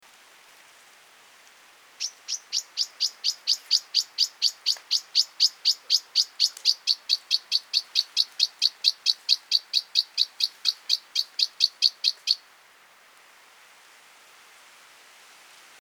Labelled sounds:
Brown-headed Honeyeater (Melithreptus brevirostris)
- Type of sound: call
- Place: Mt Ida, Heathcote, Greater Bendigo City, Victoria, Australia
- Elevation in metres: 360
- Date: 2015-10-15 14:54
- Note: Same bird as XC407727